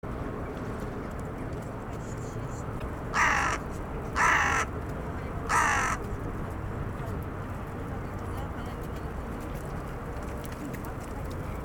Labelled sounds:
Hooded Crow (Corvus cornix)
- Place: Cheboksary, gorod Cheboksary, Chuvashia 150 call, autumn type of cries number, Russian Federation
- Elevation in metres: 3
- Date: 2013-11-12 11:30